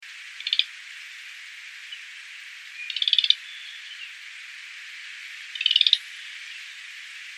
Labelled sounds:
Mugimaki Flycatcher (Ficedula mugimaki)
- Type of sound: call
- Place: Mount Lang Bian, Vietnam
- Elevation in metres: 1800
- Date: 2010-03-10